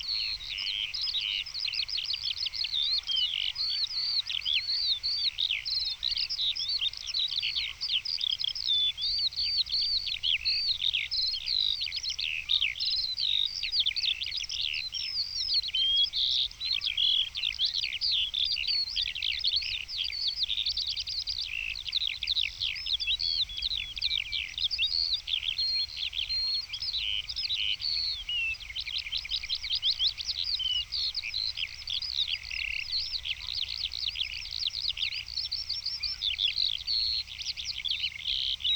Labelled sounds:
Eurasian Skylark (Alauda arvensis)
- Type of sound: song